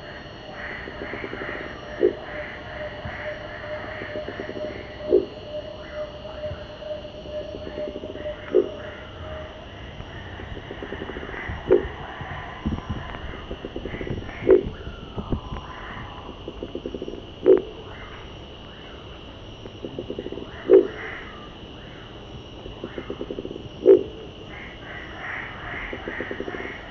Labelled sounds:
Crested Owl (Lophostrix cristata)
- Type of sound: song